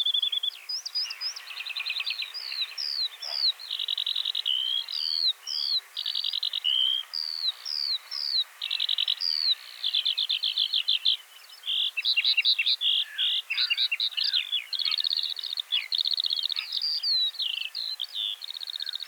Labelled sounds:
Eurasian Skylark (Alauda arvensis)
- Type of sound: song